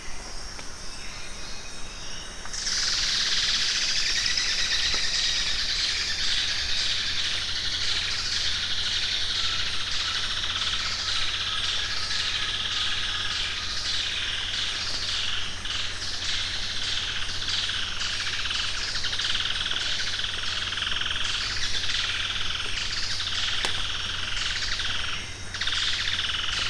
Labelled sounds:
Plain Softtail (Thripophaga fusciceps)
- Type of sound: song
- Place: Bolivia
- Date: 2006-08-07
- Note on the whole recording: track T939